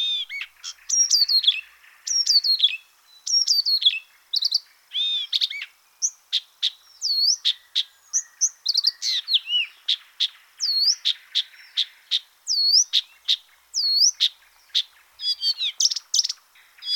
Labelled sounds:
Blyth's Reed Warbler (Acrocephalus dumetorum)